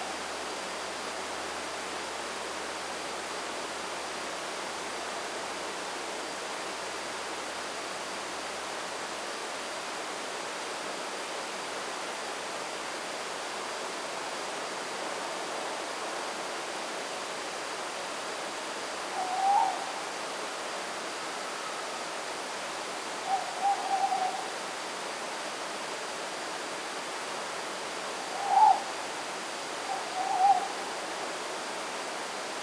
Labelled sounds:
Tawny Owl (Strix aluco)
- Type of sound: song